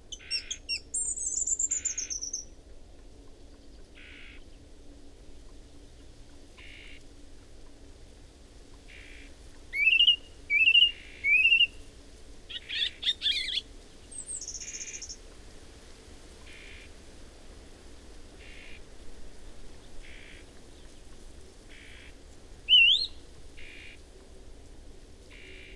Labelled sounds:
Song Thrush (Turdus philomelos)
- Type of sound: song